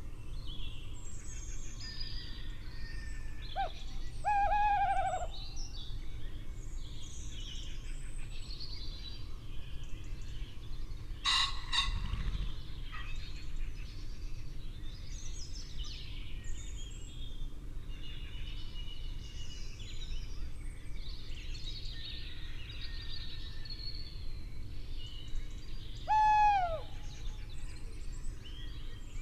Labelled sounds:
Tawny Owl (Strix aluco)
- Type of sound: call